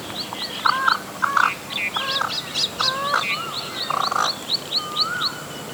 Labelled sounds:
Chinese Pond Heron (Ardeola bacchus)
- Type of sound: flight call
- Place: Laem Phak Bia (near ตำบล แหลมผักเบี้ย), อำเภอ บ้านแหลม, เพชรบุรี, Thailand
- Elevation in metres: 10
- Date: 2024-02-25 09:00